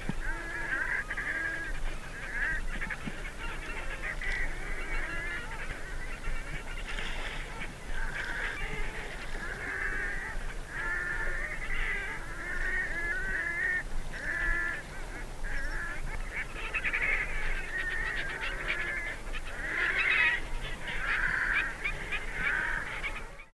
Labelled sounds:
Red-necked Grebe (Podiceps grisegena)
- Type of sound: song